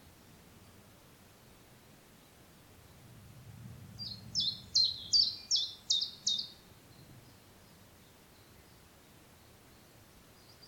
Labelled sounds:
Common Chiffchaff (Phylloscopus collybita)
- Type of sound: song